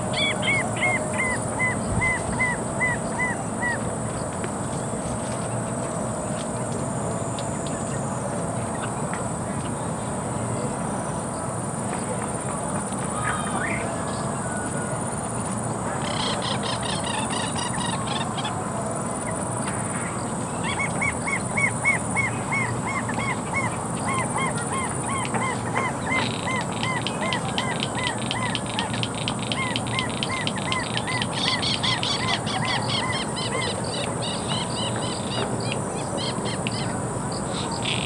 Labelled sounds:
African Jacana (Actophilornis africanus)